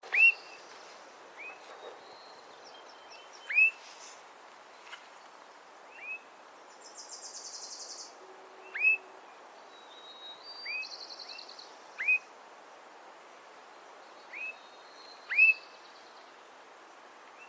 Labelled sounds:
Swainson's Thrush (Catharus ustulatus)
- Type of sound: call
- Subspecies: oedicus
- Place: Half Moon Bay, San Mateo County, California, United States
- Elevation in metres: 10
- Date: 2020-06-21 07:00
- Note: "weep" call